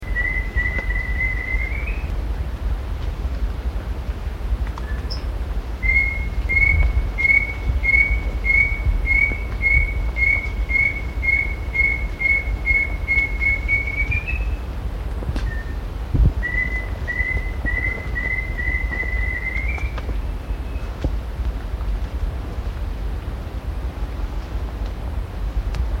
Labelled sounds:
Chestnut-naped Antpitta (Grallaria nuchalis)
- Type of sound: song
- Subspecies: nuchalis
- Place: Podocarpus Cajanuma, Loja, Ecuador
- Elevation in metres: 2900
- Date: 1999-10-10 11:00